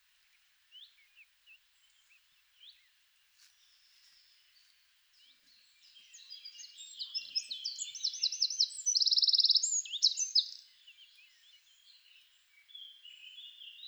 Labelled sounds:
Eurasian Wren (Troglodytes troglodytes)
- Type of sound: song